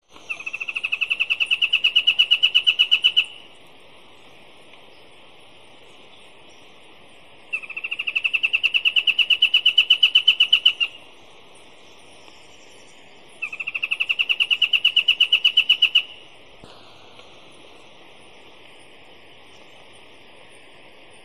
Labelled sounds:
Narino Tapaculo (Scytalopus vicinior)
- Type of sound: song
- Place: Un Poco del Choco, Pichincha, Ecuador
- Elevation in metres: 1700
- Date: 2013-03-20 08:00